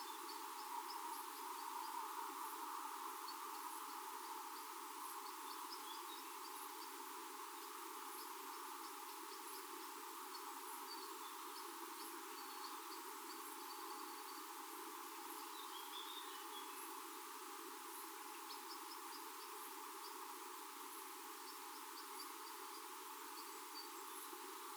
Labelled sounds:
Common Blackbird (Turdus merula)